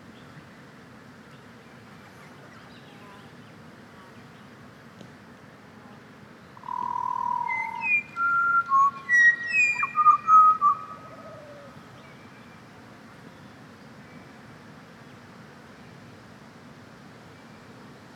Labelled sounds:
Pied Butcherbird (Cracticus nigrogularis)